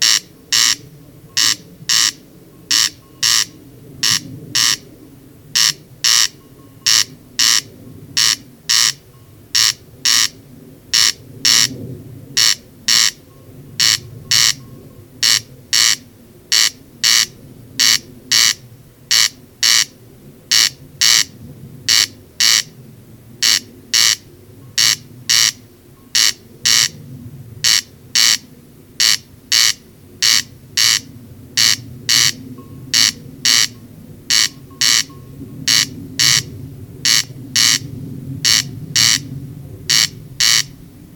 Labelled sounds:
Corn Crake (Crex crex)
- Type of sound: song